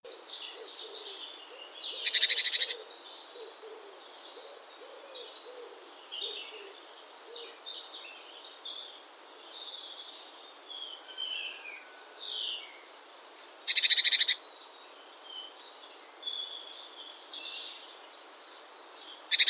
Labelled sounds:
Great Tit (Parus major)
- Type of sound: call
- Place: Geel, Antwerpen, Vlaanderen, Belgium
- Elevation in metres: 20
- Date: 2018-01-26 15:30